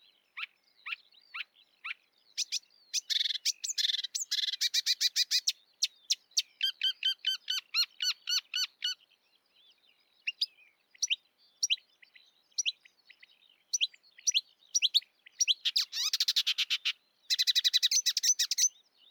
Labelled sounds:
Marsh Warbler (Acrocephalus palustris)
- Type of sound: song